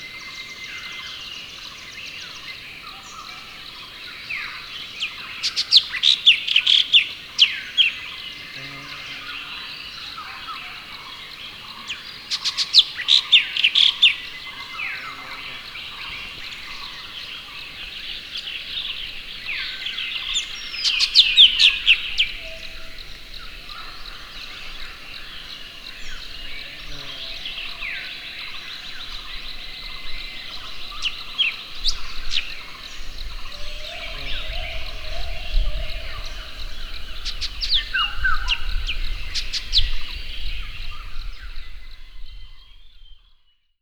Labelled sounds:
Golden-fronted Leafbird (Chloropsis aurifrons)
- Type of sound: song